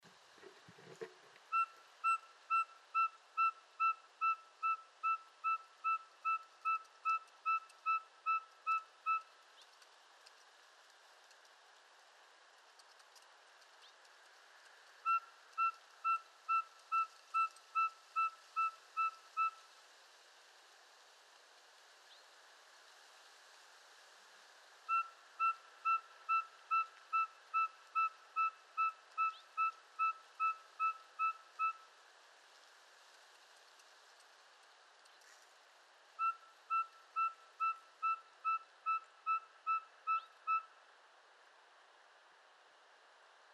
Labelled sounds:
Colima Pygmy Owl (Glaucidium palmarum)
- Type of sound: song
- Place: Rancho Santa Barbara, Sonora, Mexico
- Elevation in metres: 1300
- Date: 2018-05-11 16:39
- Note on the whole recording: RPB: from 10m up under the canopy of oaks and pines